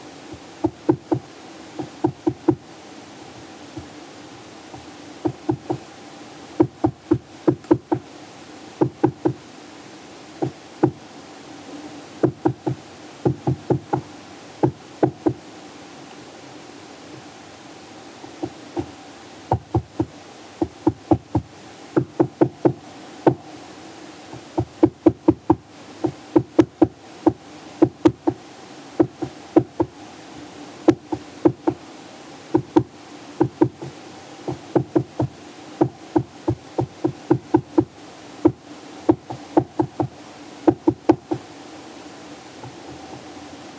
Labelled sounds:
Black Woodpecker (Dryocopus martius)
- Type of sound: drumming